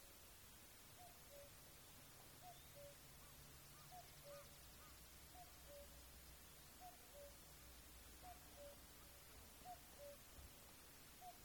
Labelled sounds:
Common Cuckoo (Cuculus canorus)